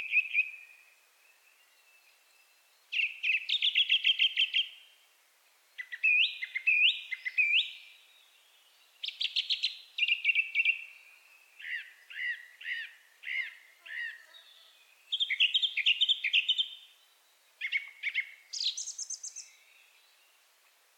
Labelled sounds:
Song Thrush (Turdus philomelos)
- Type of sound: song